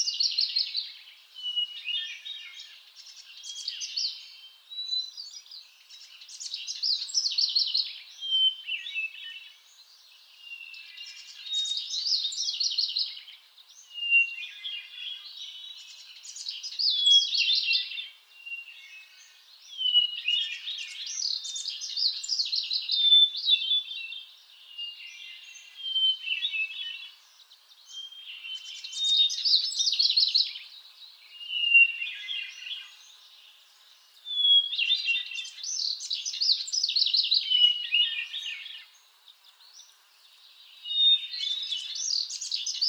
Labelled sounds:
Hermit Thrush (Catharus guttatus)